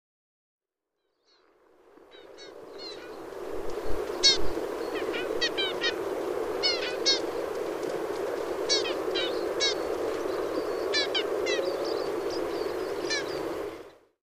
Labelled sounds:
White-fronted Chat (Epthianura albifrons)
- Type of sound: call
- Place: Golf Course, Rottnest Island, Australia
- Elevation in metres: 3
- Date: 2012-05-05 16:54
- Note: Same bird as XC 107805. calls from birds flying over. Recording equipment: Telinga Pro 7 Dat Mic, Sound Devices 702